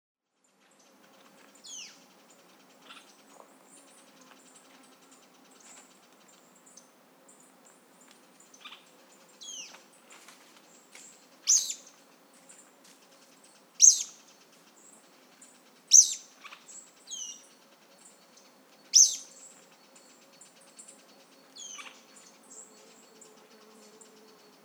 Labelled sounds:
Scaly-throated Foliage-gleaner (Anabacerthia variegaticeps)
- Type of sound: call
- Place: 3.5 km southwest of La Esperanza, Oaxaca, Mexico
- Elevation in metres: 1800
- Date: 2017-12-22 10:30
- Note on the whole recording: Call (the scratchy "skeeizz") in response to playback from one of a pair about 2m up in upper subtropical cloudforest